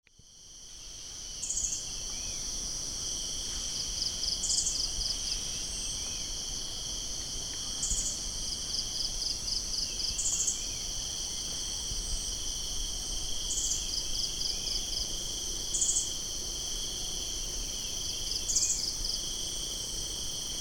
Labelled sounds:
Asian Brown Flycatcher (Muscicapa dauurica)
- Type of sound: call
- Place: Nam Kham Nature Reserve, Chiang Saen District, Chiang Rai, Thailand
- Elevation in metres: 360
- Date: 2015-10-08 06:13